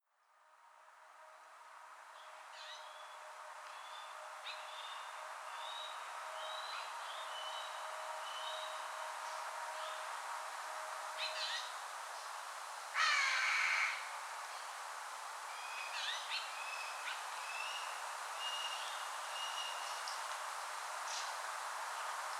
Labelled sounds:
Harris's Hawk (Parabuteo unicinctus)
- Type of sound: call
- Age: adult, juvenile
- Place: Parque San Borja, Santiago, Región Metropolitana, Chile
- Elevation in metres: 600
- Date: 2020-05-02 07:00